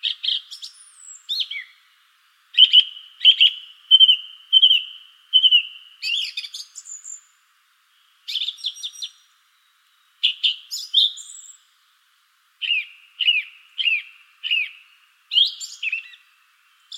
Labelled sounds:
Song Thrush (Turdus philomelos)
- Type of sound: song